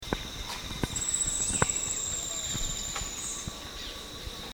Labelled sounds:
Olivaceous Piculet (Picumnus olivaceus)
- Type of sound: song
- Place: Laguna Tabacal, Colombia
- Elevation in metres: 1600
- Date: 2016-01-04 08:00
- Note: Made at ~1300m in second growth forest